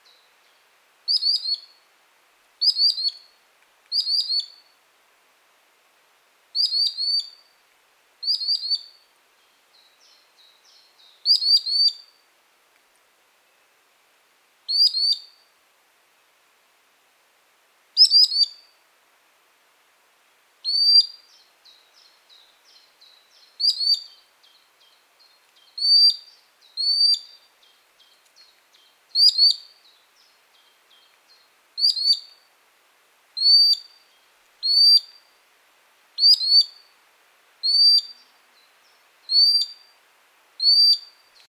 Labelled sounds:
Common Sandpiper (Actitis hypoleucos)
- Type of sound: alarm call